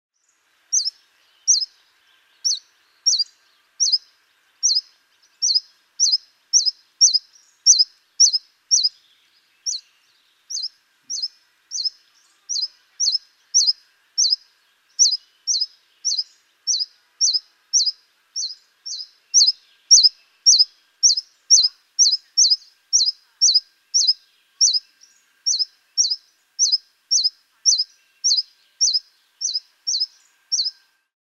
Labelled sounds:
Hume's Leaf Warbler (Phylloscopus humei)
- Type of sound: call
- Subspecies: mandellii
- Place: Dongxia forest reserve, NE of Xining, Qinghai, China
- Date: 2019-07-05 13:00